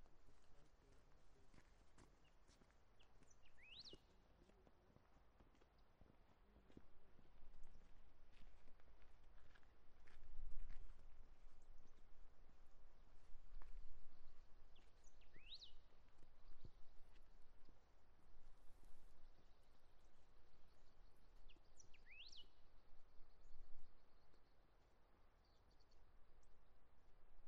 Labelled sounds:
Golden-billed Saltator (Saltator aurantiirostris)
- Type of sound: song